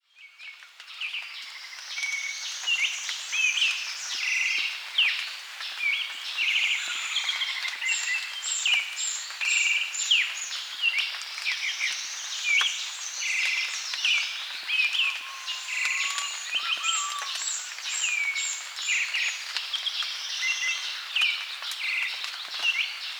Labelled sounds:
Chestnut-bellied Thrush (Turdus fulviventris)
- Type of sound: song
- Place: Finca Buenos Aires, Vereda Los Alpes, Recetor, Casanare, Colombia
- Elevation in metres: 2050
- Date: 2015-04-12 05:50